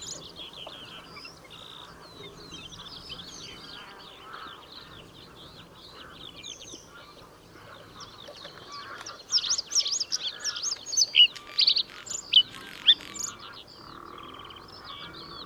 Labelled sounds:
Bluethroat (Luscinia svecica)
- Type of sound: song